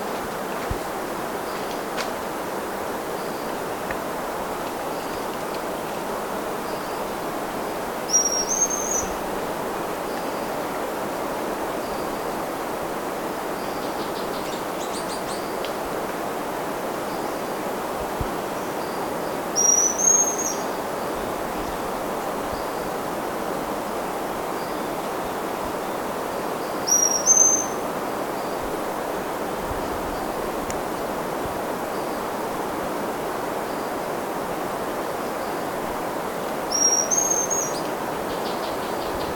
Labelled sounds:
Bronze-olive Pygmy Tyrant (Pseudotriccus pelzelni)
- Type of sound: song